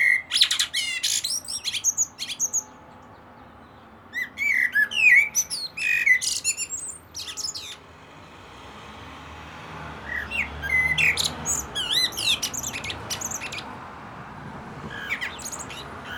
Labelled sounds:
Common Blackbird (Turdus merula)
- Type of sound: song